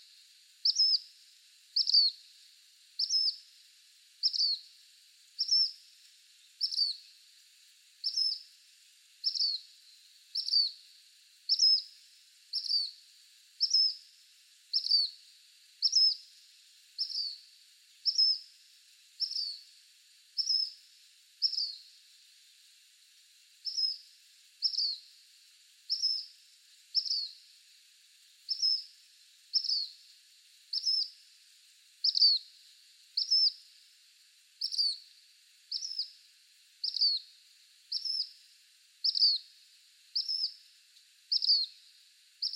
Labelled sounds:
Black Phoebe (Sayornis nigricans)
- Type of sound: dawn song